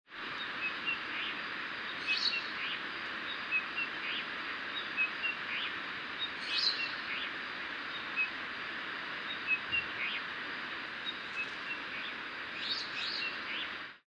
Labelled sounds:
Grey-headed Batis (Batis orientalis)